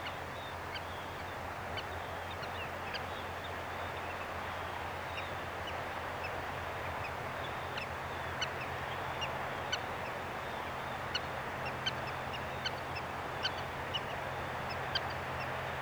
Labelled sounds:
Common Tern (Sterna hirundo)
- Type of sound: flight call, nocturnal flight call
- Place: Ouessant, Finistère, Bretagne, France
- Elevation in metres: 30
- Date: 2020-08-16 01:00